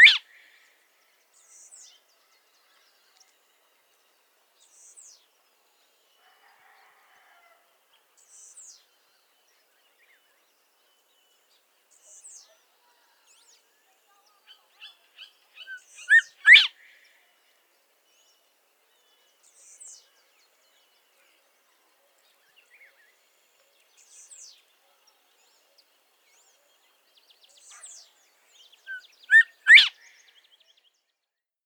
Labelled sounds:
Crested Bobwhite (Colinus cristatus)
- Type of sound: song